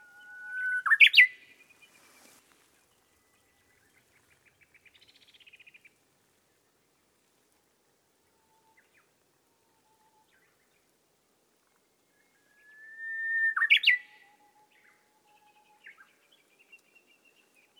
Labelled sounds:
Japanese Bush Warbler (Horornis diphone)